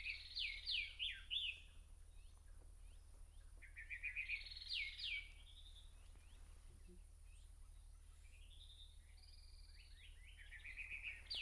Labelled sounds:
Grey-capped Warbler (Eminia lepida)
- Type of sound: song